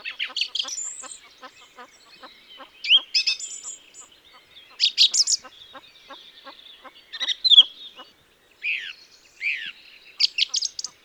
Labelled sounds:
Western Capercaillie (Tetrao urogallus)
- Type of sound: call